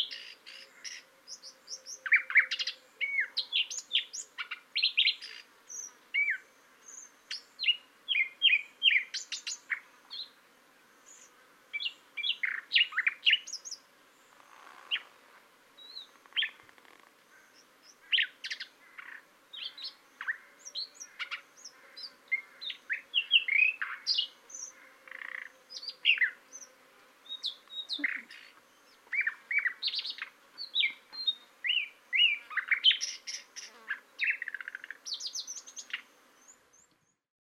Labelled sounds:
Thrush Nightingale (Luscinia luscinia)
- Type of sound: song